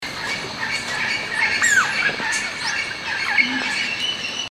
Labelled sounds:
Chestnut-colored Woodpecker (Celeus castaneus)
- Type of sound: call
- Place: La Selva, Sarapiqui, Heredia, Costa Rica
- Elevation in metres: 70
- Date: 2019-07-19 07:30